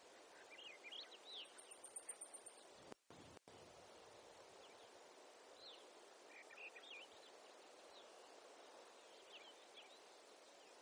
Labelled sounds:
Blackpoll Warbler (Setophaga striata)
- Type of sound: song